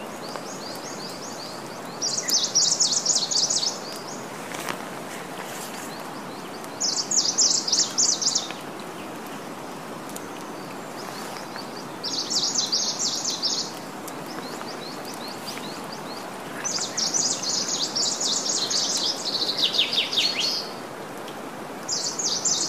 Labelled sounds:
Green Warbler (Phylloscopus nitidus)
- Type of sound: song
- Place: Mtskheta-Mtianeti, Georgia
- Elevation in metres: 2200
- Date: 2017-05-15 09:00